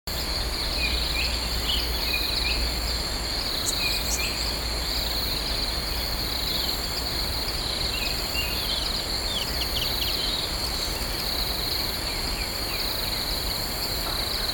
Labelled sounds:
Malagasy Palm Swift (Cypsiurus gracilis)
- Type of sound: flight call
- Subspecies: gracilis
- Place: Ranomafana, Vatovavy-Fitovinany, Fianarantsoa Province, Madagascar
- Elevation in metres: 950
- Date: 2021-01-16 06:20